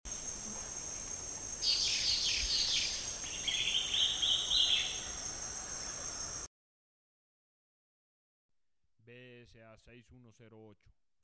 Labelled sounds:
Sulphury Flycatcher (Tyrannopsis sulphurea)
- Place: PNN Chiribiquete, cunaré- Amú, Colombia
- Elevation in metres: 350
- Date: 2001-01-02